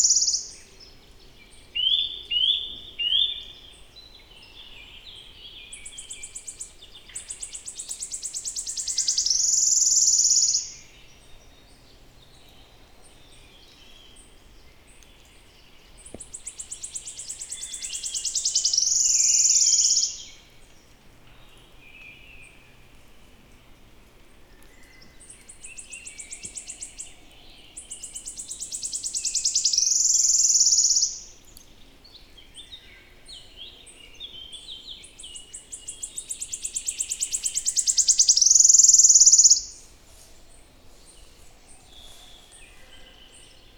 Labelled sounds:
Wood Warbler (Phylloscopus sibilatrix)
- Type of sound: song